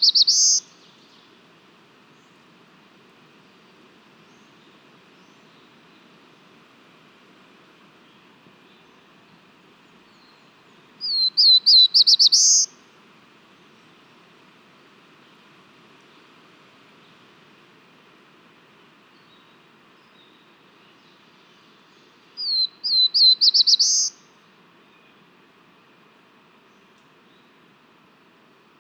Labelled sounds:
Black-throated Blue Warbler (Setophaga caerulescens)
- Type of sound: song